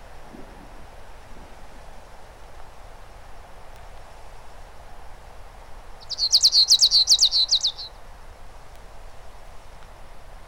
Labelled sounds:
Stripe-tailed Yellow Finch (Sicalis citrina)
- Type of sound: song